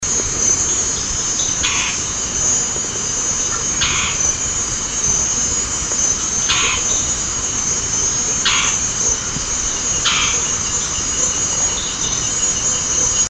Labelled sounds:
Buff-throated Foliage-gleaner (Automolus ochrolaemus)
- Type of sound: call
- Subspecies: pallidigularis
- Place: Guayas: Río California, Ecuador
- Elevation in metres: 100
- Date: 1992-07-13